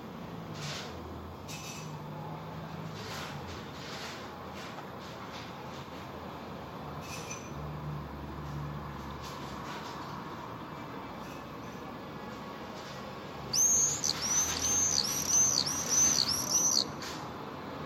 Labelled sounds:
Common Swift (Apus apus)
- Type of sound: duet